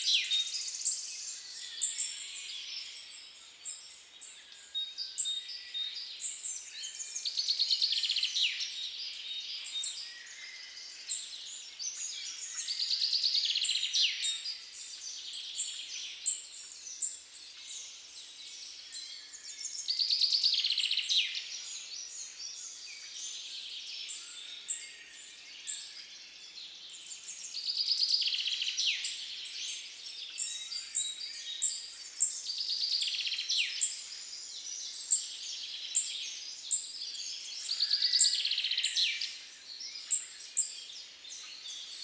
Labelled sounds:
Hawfinch (Coccothraustes coccothraustes)
- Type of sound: call